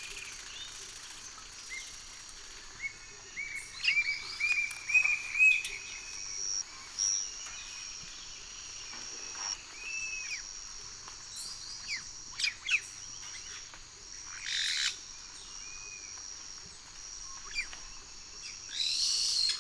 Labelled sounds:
Black-headed Parrot (Pionites melanocephalus)
- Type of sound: call